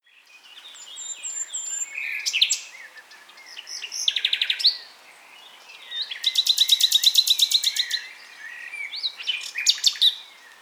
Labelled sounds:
Common Nightingale (Luscinia megarhynchos)
- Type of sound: song
- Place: Cordes-sur-Ciel, Tarn, Occitanie, France
- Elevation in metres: 190
- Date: 2021-04-30 18:40
- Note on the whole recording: High-pass filtered (500Hz, 6dB). dc-r302 + em272 clippy stereo